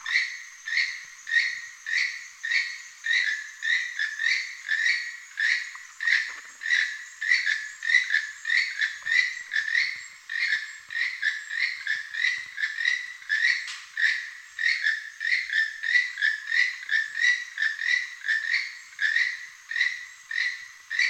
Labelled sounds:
Keel-billed Toucan (Ramphastos sulfuratus)
- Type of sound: song